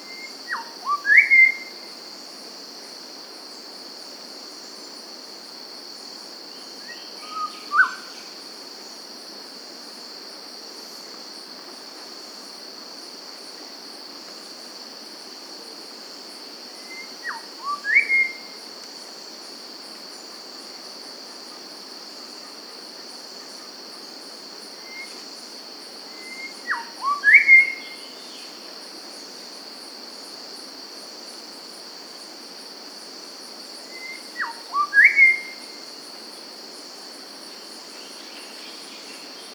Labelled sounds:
Vogelkop Whistler (Pachycephala meyeri)
- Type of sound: song